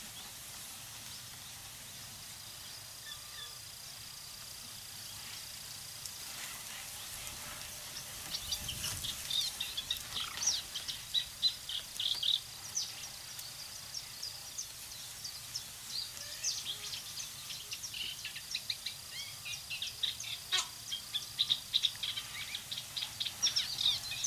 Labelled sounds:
African Reed Warbler (Acrocephalus baeticatus)
- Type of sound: song